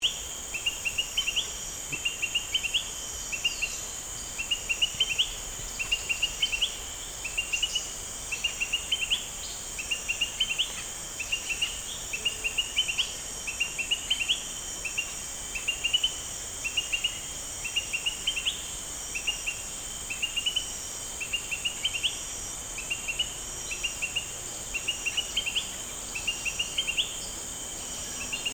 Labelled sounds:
Spectacled Bulbul (Ixodia erythropthalmos)
- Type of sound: call, song
- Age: adult
- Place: Johor, Panti Forest Reserve, Bunker Trail, Malaysia
- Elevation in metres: 30
- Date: 2019-12-22 14:00